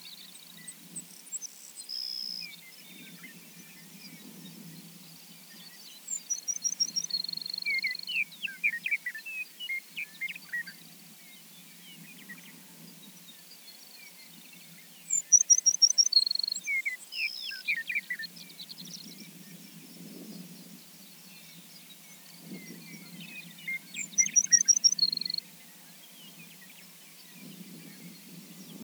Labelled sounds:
Baird's Sparrow (Centronyx bairdii)
- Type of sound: song